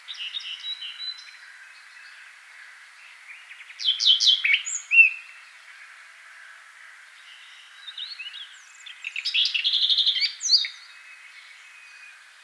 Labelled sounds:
Common Redstart (Phoenicurus phoenicurus)
- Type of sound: song